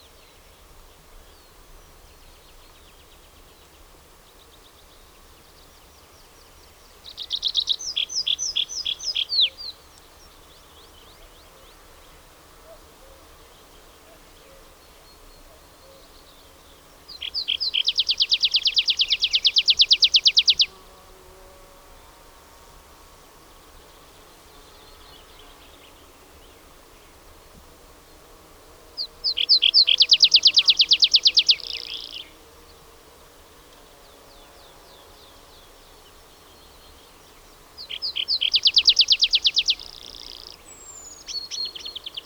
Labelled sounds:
Tree Pipit (Anthus trivialis)
- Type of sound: song
- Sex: male
- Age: adult
- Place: Sundsvall, Västernorrlands län, Sweden
- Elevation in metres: 300
- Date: 2020-05-31 10:30